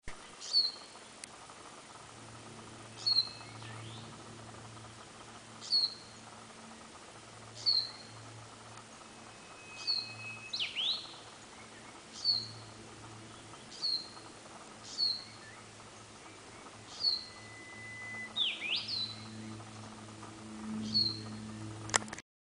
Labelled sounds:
Grey Bush Chat (Saxicola ferreus)
- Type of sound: alarm call
- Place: Yaan Shi, Sichuan Sheng, China
- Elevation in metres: 1500
- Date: 2015-03-20 11:00